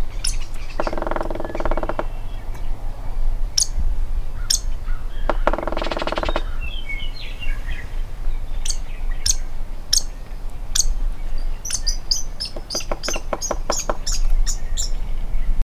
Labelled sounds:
Lewis's Woodpecker (Melanerpes lewis)
- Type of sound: drumming